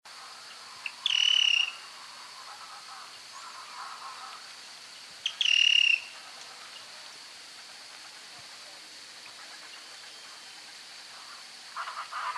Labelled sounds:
Pearly-vented Tody-Tyrant (Hemitriccus margaritaceiventer)
- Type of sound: song
- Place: Rio Pixaim, Poconé, Mato Grosso, Brazil
- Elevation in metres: 110
- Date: 2007-07-10 8:10